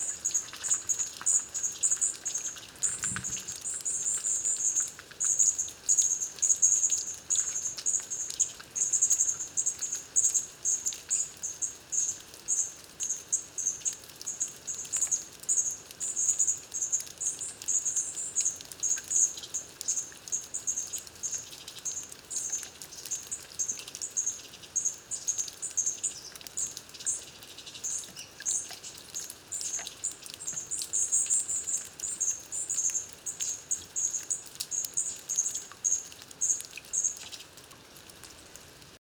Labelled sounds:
Tasmanian Scrubwren (Sericornis humilis)
- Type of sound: call